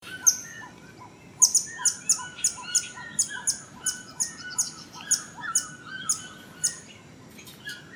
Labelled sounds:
Painted Tody-Flycatcher (Todirostrum pictum)
- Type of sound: song
- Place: Manaus, Amazonas, Brazil
- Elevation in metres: 110
- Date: 2019-07-30 7:57